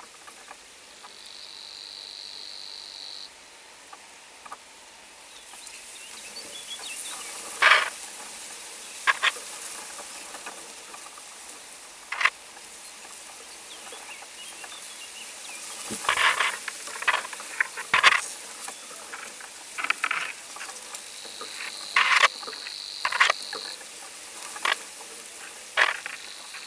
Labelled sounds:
Savi's Warbler (Locustella luscinioides)